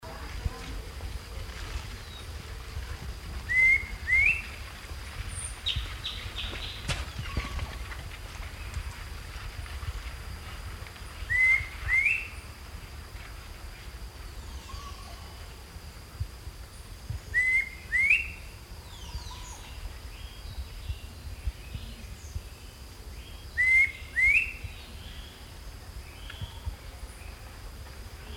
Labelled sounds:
Santa Marta Antpitta (Grallaria bangsi)
- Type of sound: song
- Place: Magdalena: San Lorenzo ridge, Sierra Nevada de Santa Marta, Colombia
- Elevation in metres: 1950
- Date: 2007-02-22 12:30